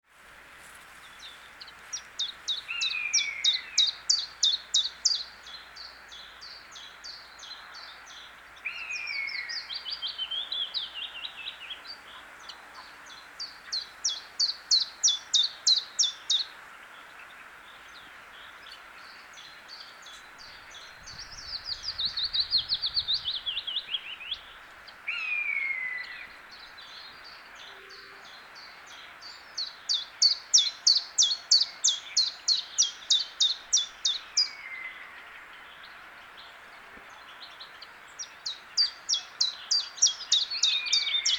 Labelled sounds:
Common Chiffchaff (Phylloscopus collybita)
- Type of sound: song
- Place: Gmina Bieżuń (near Bieżuń), żuromiński, mazowieckie, Poland
- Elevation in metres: 120
- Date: 2014-04-16 13:00